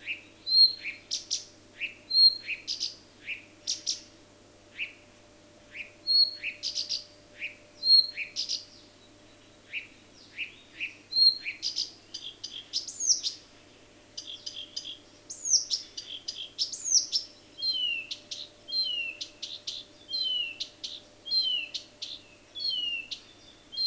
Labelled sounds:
Blyth's Reed Warbler (Acrocephalus dumetorum)